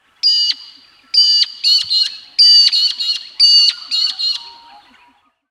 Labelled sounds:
Magpie-lark (Grallina cyanoleuca)
- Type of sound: duet, song
- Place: Capertee National Park, NSW, Australia
- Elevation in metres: 440
- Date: 2015-08-21 09:00